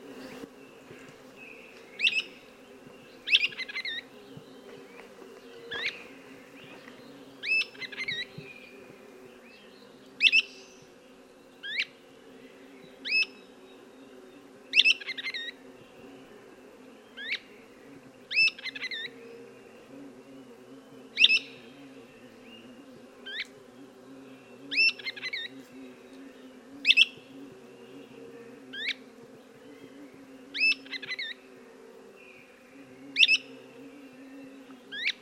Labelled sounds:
Nutting's Flycatcher (Myiarchus nuttingi)
- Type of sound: dawn song